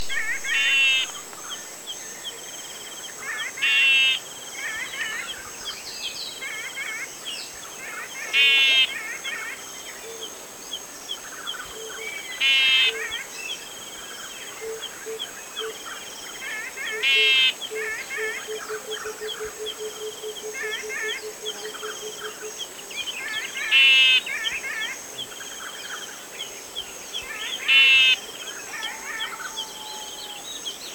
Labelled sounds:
Yellow-browed Camaroptera (Camaroptera superciliaris)
- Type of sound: call
- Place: Ahlon-Sassanou area, Plateaux, Togo
- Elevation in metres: 440
- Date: 2014-03-22 08:17
- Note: Song of second bird in background. Recorded with Olympus LS-11 and Sennheiser ME67